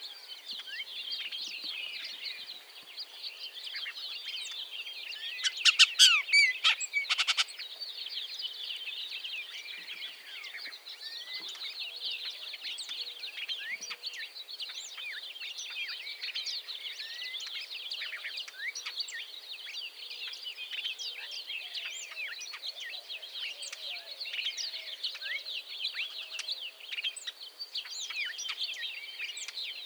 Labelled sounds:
Bullock's Oriole (Icterus bullockii)